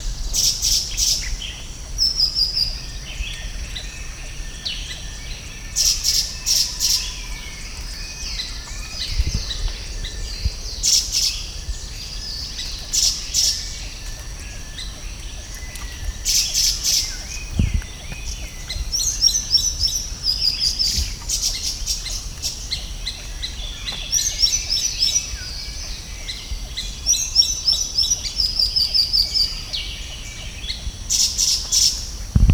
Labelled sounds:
Streaked Bulbul (Ixos malaccensis)
- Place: Taman Negara, Sungai Relau, Merapoh, Pahang, Malaysia
- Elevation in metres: 180
- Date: 2024-04-07 08:20